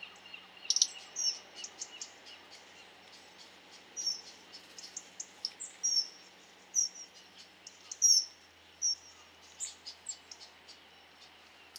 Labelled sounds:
Red-breasted Flycatcher (Ficedula parva)
- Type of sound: call